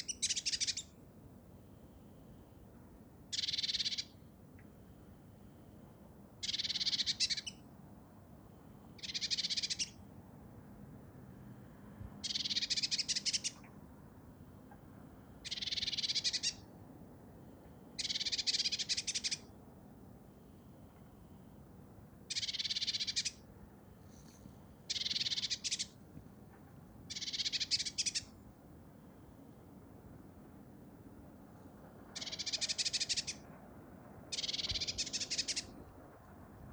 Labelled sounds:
Great Tit (Parus major)